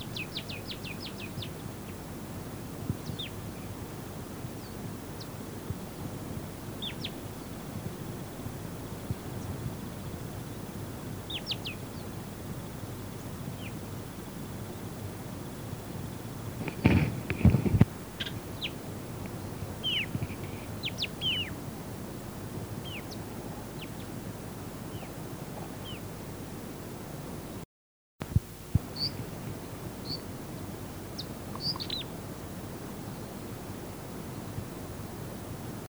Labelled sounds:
Bolivian Blackbird (Oreopsar bolivianus)
- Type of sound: call